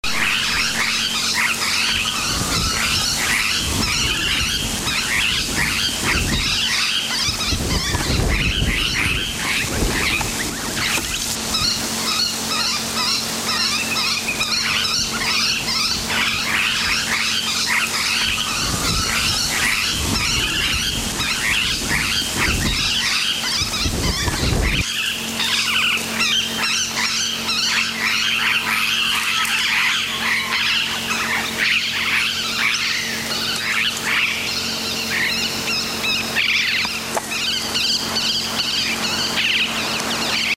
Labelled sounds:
Superb Parrot (Polytelis swainsonii)
- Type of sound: alarm call, song
- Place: Young, New South Wales, Australia
- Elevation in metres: 550
- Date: 1989-10-27 09:00